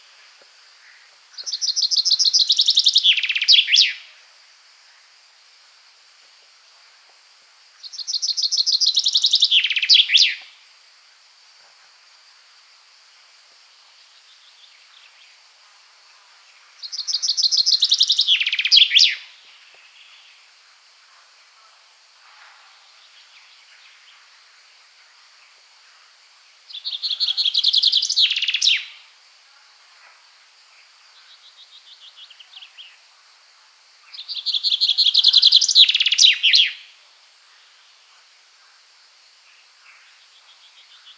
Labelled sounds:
Common Chaffinch (Fringilla coelebs)
- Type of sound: song
- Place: Hyères, Var, Provence-Alpes-Côte d'Azur, France
- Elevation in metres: 0
- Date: 2017-06-18 20:00